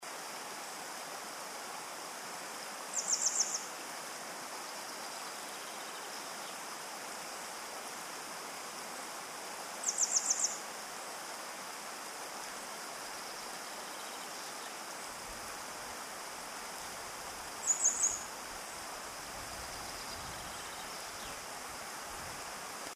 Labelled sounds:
Grey Wagtail (Motacilla cinerea)
- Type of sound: song
- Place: Allen Banks, Northumberland, United Kingdom
- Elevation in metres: 117
- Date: 2012-05-15 12:00